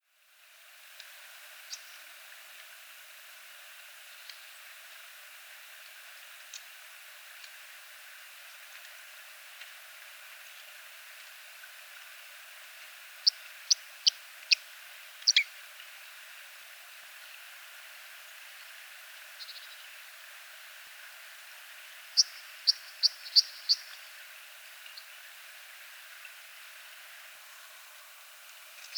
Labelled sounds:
White-throated Dipper (Cinclus cinclus)
- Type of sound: call, flight call
- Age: adult
- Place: Sagelvvatn, Balsfjord, Troms, Norway
- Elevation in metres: 90
- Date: 2021-04-17 09:00
- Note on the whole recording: Mixpre3 II Telinga MK2 Stereo